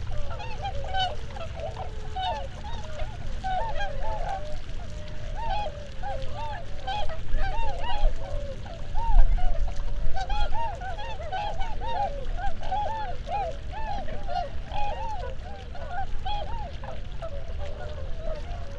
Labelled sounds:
Tundra Swan (Cygnus columbianus)
- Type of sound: call